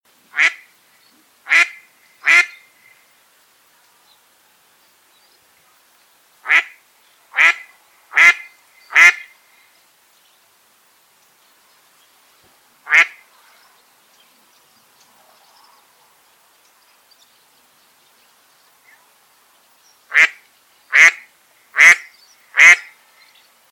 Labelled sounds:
Mallard (Anas platyrhynchos)
- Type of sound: call
- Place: Nordfriesland (near Friedrichstadt), Schleswig-Holstein, Germany
- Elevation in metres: 0
- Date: 2018-07-31 07:00
- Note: Recorded with my ZOOM H5 Handy recorder Audacity High Pass Filter applied I follow this Mallard from River Treene in to the canal. Seems like she was calling for her friends. She met one friend when she came in to the canal and when they reached the bottom of the canal they met the rest of their friends. Around 10 mallards sleeping on the water